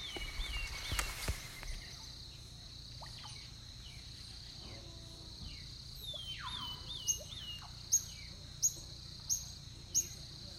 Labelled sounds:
Chestnut-crowned Becard (Pachyramphus castaneus)
- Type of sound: song